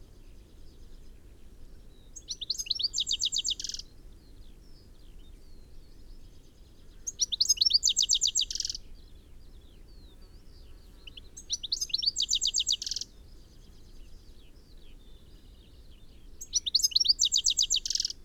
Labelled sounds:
European Goldfinch (Carduelis carduelis)
- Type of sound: call